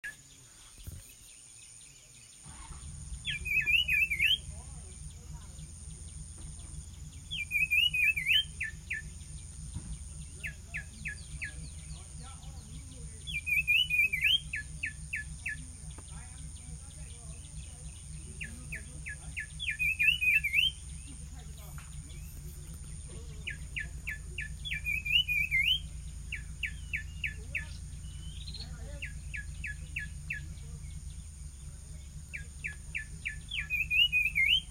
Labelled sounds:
Brown-cheeked Fulvetta (Alcippe poioicephala)
- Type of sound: song
- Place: Hazarikhil Wildlife Sanctuary, Chittagong District, Chittagong Division, Bangladesh
- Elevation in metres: 40
- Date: 2018-05-11 08:30